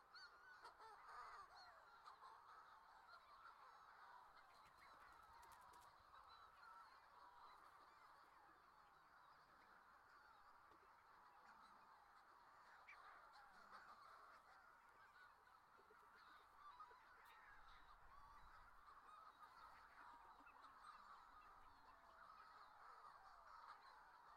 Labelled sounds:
Manx Shearwater (Puffinus puffinus)